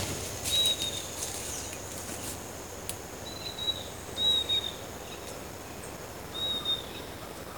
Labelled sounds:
Southern Beardless Tyrannulet (Camptostoma obsoletum)
- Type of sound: song
- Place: Cali, Valle del Cauca, Colombia
- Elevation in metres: 1500
- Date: 2022-05-12 09:00